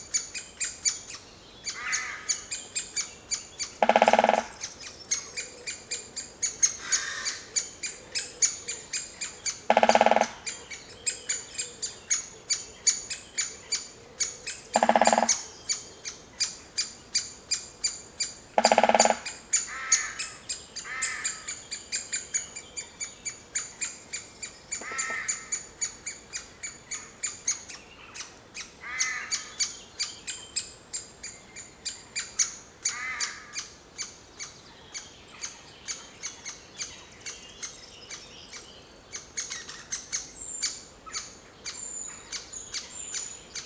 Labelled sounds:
Great Spotted Woodpecker (Dendrocopos major)